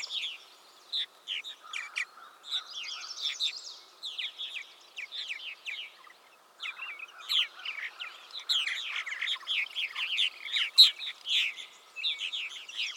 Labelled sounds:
Purple Martin (Progne subis)